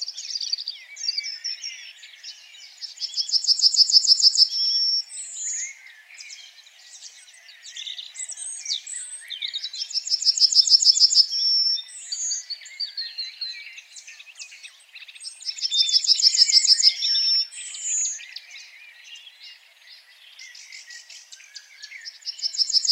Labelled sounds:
Yellowhammer (Emberiza citrinella)
- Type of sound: song